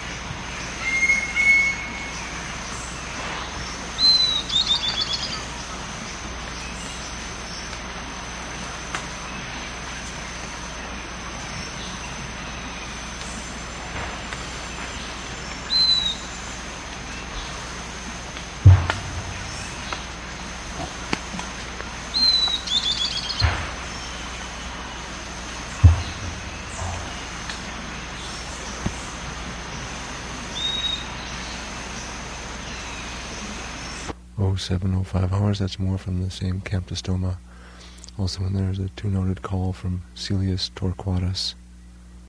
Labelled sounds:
Southern Beardless Tyrannulet (Camptostoma obsoletum)
- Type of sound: song